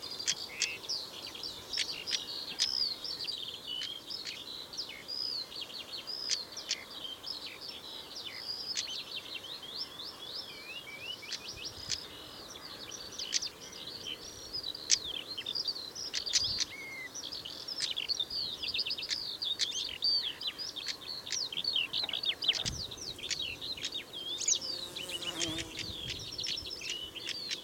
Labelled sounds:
European Stonechat (Saxicola rubicola)
- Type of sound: alarm call, call
- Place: Saint-Lucien, Yvelines, Île-de-France, France
- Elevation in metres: 150
- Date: 2020-06-13 09:00